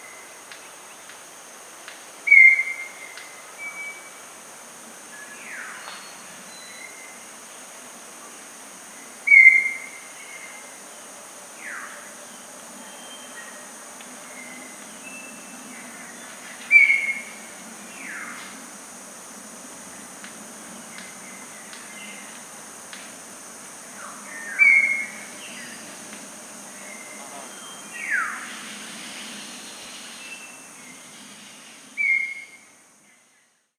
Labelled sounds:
Spotted Wood Kingfisher (Actenoides lindsayi)
- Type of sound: call